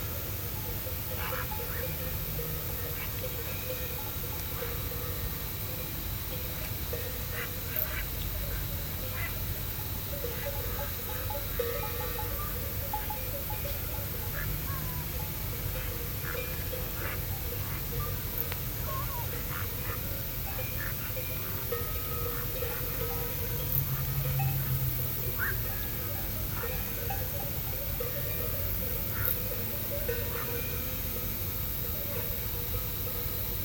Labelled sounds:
Purple Heron (Ardea purpurea)
- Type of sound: nocturnal flight call
- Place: Sare, Pyrénées-Atlantiques, Nouvelle-Aquitaine, France
- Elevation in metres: 440
- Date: 2021-08-24 01:46